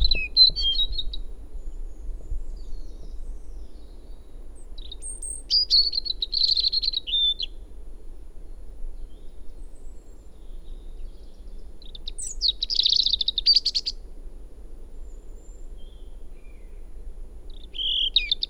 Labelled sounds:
European Robin (Erithacus rubecula)
- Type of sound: song